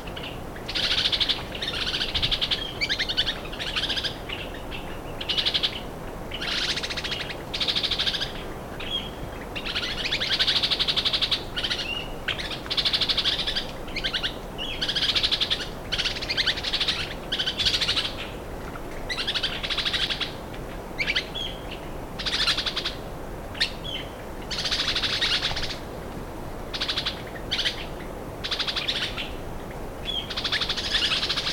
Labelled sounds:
Western Fire-eye (Pyriglena maura)